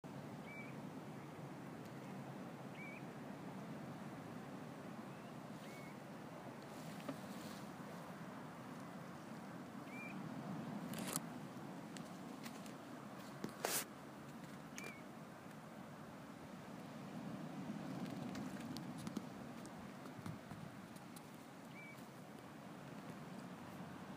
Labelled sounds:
Common Ringed Plover (Charadrius hiaticula)
- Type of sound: alarm call, call
- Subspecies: hiaticula
- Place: Foce del fiume Entella, Chiavari-Lavagna (GE), Italy
- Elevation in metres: 0
- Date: 2016-05-20 19:00
- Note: 3-4 individuals calling from the shore line